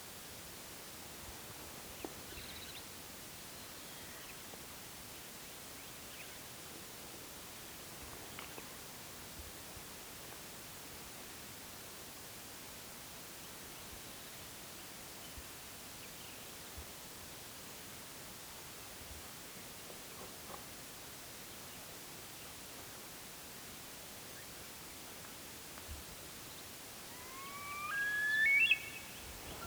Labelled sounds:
Caspian Snowcock (Tetraogallus caspius)
- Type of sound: song